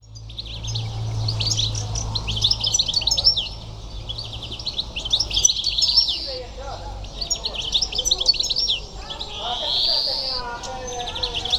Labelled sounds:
European Goldfinch (Carduelis carduelis)
- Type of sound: song
- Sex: male
- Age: adult
- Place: San cosmo albanese, Provincia di Cosenza, Calabria, Italy
- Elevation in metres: 380
- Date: 2023-06-21 11:11